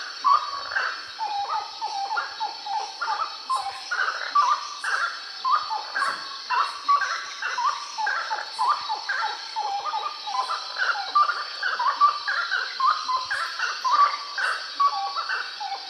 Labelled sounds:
Grey-cowled Wood Rail (Aramides cajaneus)
- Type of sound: song